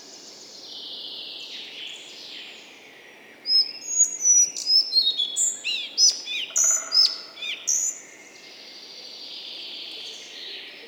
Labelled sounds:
Collared Flycatcher (Ficedula albicollis)
- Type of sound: song